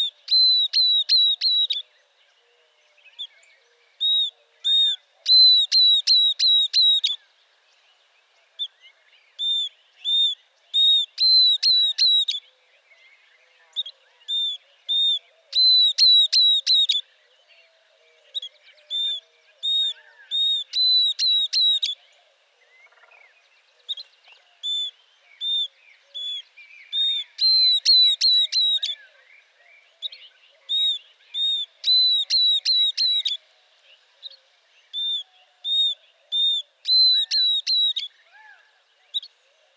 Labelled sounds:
Northern Beardless Tyrannulet (Camptostoma imberbe)
- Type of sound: dawn song